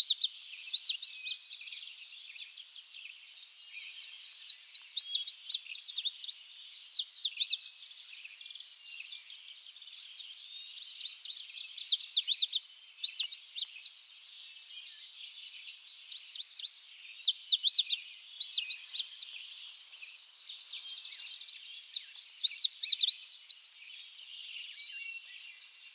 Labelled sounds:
Red-faced Warbler (Cardellina rubrifrons)